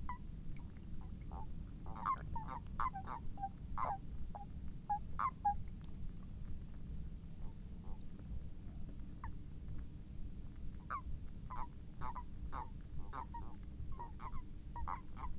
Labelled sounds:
Common Toad (Bufo bufo)
- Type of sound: advertisement call